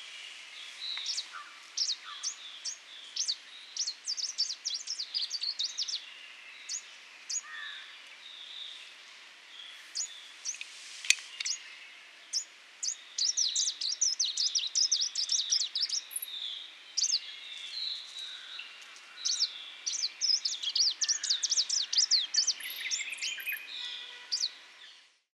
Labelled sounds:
Greenish Warbler (Phylloscopus trochiloides)